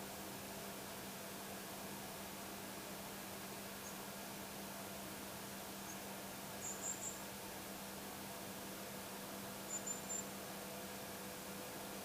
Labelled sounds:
Common Firecrest (Regulus ignicapilla)
- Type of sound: nocturnal flight call